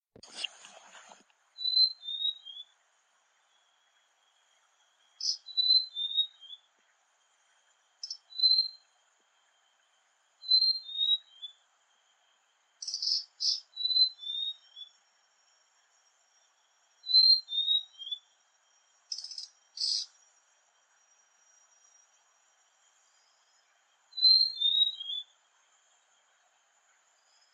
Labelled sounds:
Grey-chested Jungle Flycatcher (Cyornis umbratilis)
- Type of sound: song
- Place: Kalimantan; Barito Ulu, Kurangas Forest, Indonesia
- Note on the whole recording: Previously published on AVoCet as AV4308. Certainty: not specifically indicated; recordist normally sees birds recorded and indicates if any question. GPS: IBA centroid for Barito Ulu